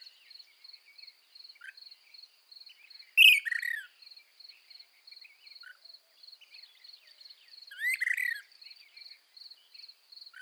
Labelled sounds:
Brown-crested Flycatcher (Myiarchus tyrannulus)
- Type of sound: dawn song